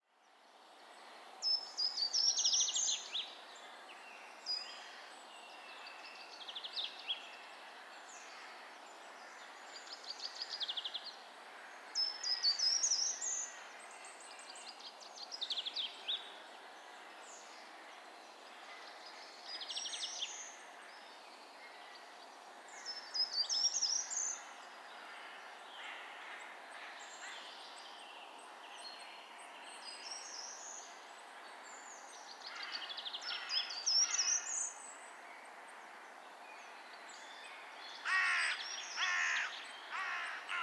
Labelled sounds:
Short-toed Treecreeper (Certhia brachydactyla)
- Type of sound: call, song
- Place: Gemeinde Meiningen (near Meiningen), Feldkirch District, Vorarlberg, Austria
- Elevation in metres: 440
- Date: 2022-02-23 10:30